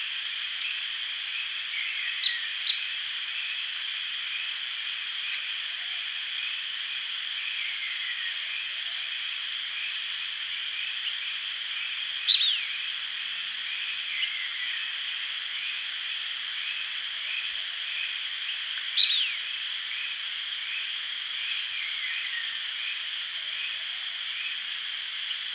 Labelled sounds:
Blackish Pewee (Contopus nigrescens)
- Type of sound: song